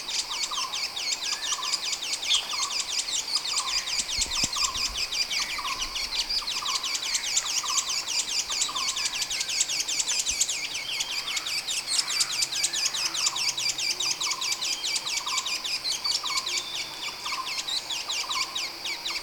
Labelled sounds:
Blue-winged Minla (Actinodura cyanouroptera)
- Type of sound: begging call